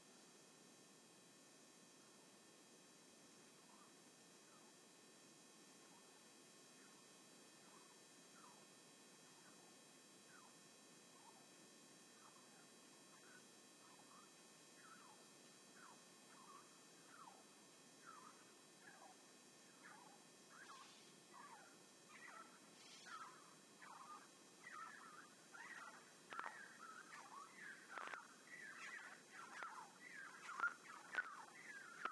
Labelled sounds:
Dusky Friarbird (Philemon fuscicapillus)
- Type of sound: song